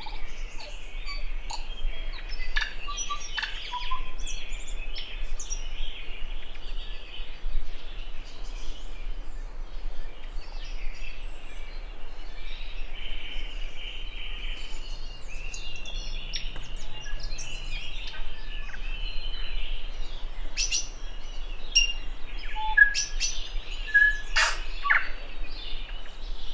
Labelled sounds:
Tui (Prosthemadera novaeseelandiae)
- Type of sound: song